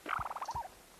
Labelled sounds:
Black-bellied Sandgrouse (Pterocles orientalis)
- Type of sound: flight call
- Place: Shahrud, Semnan Province, Iran
- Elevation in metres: 1400
- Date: 2019-04-27 08:00